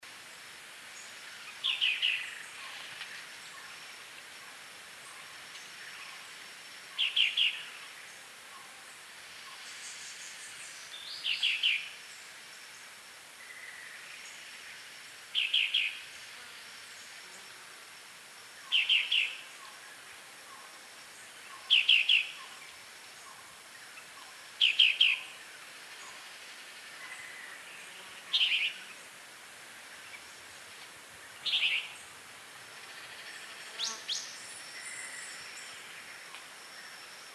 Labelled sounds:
Violaceous Euphonia (Euphonia violacea)
- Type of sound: call
- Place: Estação Ecológica de Murici, Murici, Alagoas, Brazil
- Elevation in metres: 600
- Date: 2017-11-03 7:16
- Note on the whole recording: DCB 742-4b